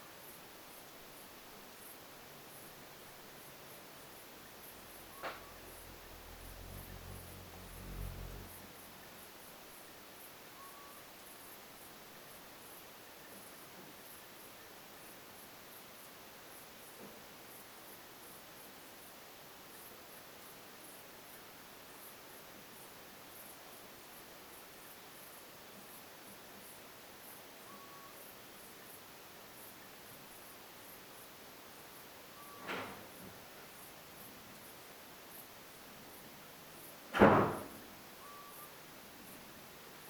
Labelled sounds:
Little Owl (Athene noctua)
- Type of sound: call